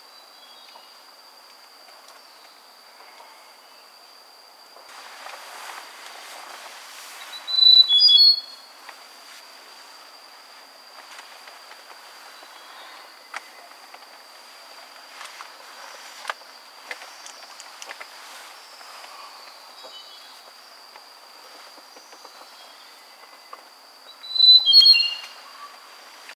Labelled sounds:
White-tailed Robin (Myiomela leucura)
- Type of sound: song